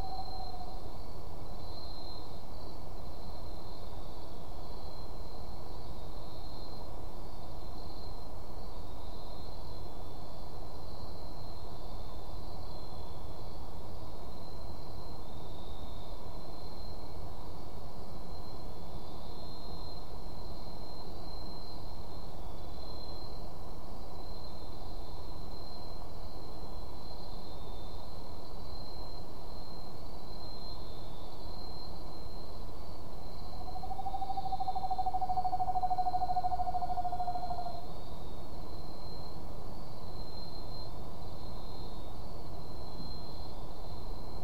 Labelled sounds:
Foothill Screech Owl (Megascops roraimae)